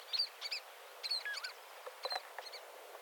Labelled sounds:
Piping Plover (Charadrius melodus)
- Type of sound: call
- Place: Sandy Hook, Monmouth Co., NJ, United States
- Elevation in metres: 0
- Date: 2021-06-25 07:30